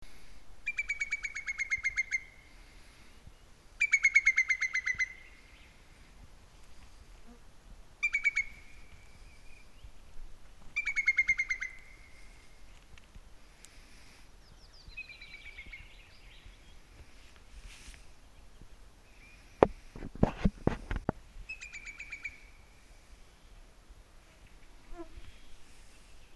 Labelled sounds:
Eurasian Whimbrel (Numenius phaeopus)
- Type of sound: alarm call, call
- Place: Pudasjärvi, Oulunkaari, Northern Ostrobothnia, Finland
- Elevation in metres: 300
- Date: 2019-06-20 15:30
- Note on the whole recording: 2 individus dans une coupe rase de P. sylvestris (betulus pubescens épargnés) font probablement le guet